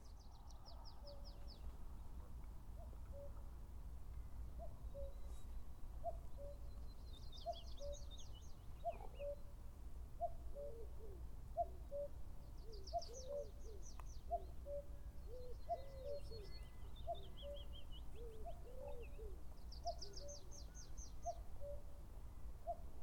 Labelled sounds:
Common Cuckoo (Cuculus canorus)
- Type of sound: call, song
- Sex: male
- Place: Great Britain, Nottinghamshire, England, United Kingdom
- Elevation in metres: 60
- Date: 2020-05-27 20:30
- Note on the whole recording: Heathland habitat